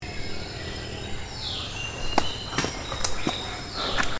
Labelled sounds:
Square-tailed Drongo-Cuckoo (Surniculus lugubris)
- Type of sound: song
- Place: Protection forest, five point count on forest interior, Laos university demostration forest, Vientiane Prefecture, Laos
- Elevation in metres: 340
- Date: 2018-11-08 06:00
- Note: Male heard on forest interior near to a large stand of bamboo, probably from canopy. Recording distance was 15 meters